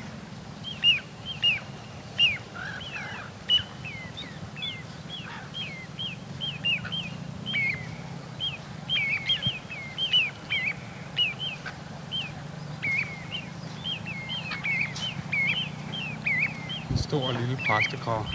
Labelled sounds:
Little Ringed Plover (Charadrius dubius)
- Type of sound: call